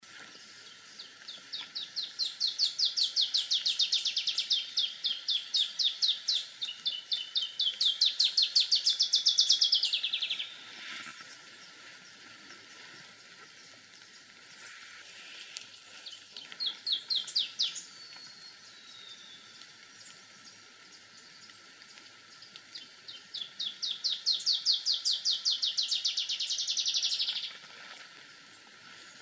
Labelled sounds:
Black-crested Warbler (Myiothlypis nigrocristata)
- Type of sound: song
- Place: Bogotá, Cerros orientales, Pico Águila, Senderos NE a SE de Monserrate, Colombia
- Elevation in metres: 2750
- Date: 2020-06-28 07:16